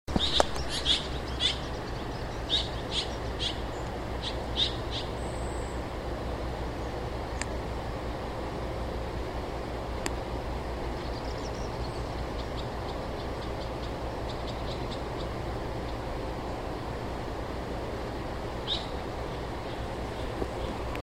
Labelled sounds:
Mountain Swiftlet (Aerodramus hirundinaceus)
- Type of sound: flight call
- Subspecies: hirundinaceus
- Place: 'Ambua Lodge', Southern Highlands, Papua New Guinea
- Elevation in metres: 2100
- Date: 2013-07-15 08:00